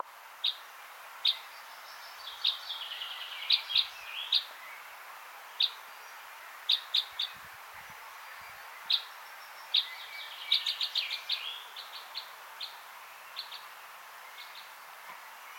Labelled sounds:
Red Crossbill (Loxia curvirostra)
- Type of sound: call, flight call
- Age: adult
- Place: Hindhead Golf Club, Surrey, England, United Kingdom
- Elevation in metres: 160
- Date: 2020-05-27 07:45